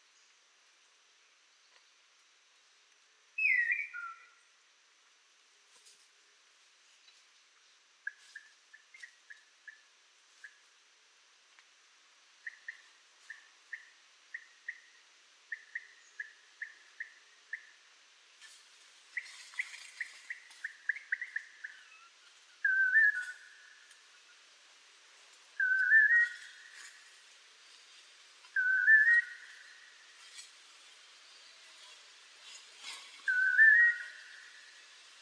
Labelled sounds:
Long-tailed Manakin (Chiroxiphia linearis)
- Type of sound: call